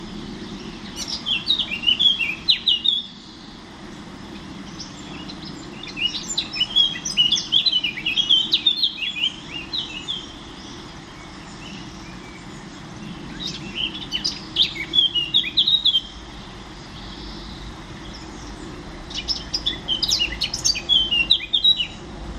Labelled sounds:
Eurasian Blackcap (Sylvia atricapilla)
- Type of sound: song
- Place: Pedras Salgadas, Vila Pouca de Aguiar, Vila Real, Portugal
- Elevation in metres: 600
- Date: 2017-06-11 11:00